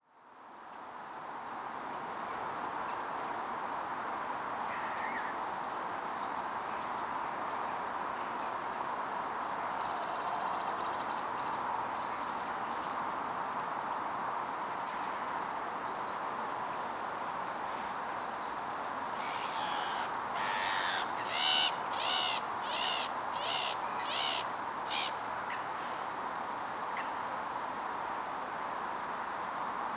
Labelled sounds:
Black-headed Gull (Chroicocephalus ridibundus)
- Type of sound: call, flight call
- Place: Coombe Country park, Coventry, Warwickshire, England, United Kingdom
- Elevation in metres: 80
- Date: 2020-10-22 16:57